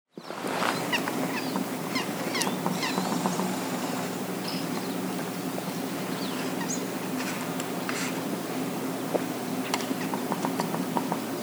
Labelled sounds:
Red-naped Sapsucker (Sphyrapicus nuchalis)
- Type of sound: call
- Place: Sylvan Lake, East Custer (near Keystone), Custer County, South Dakota, United States
- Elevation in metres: 1900
- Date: 2017-08-23 06:00
- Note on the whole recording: Natural interaction vocalizations from four birds about 15m up in ponderosa pines around picnic ground. Appeared to include an adult male and a female and juvenile plumaged birds. Simultaneously recorded by Tom Johnson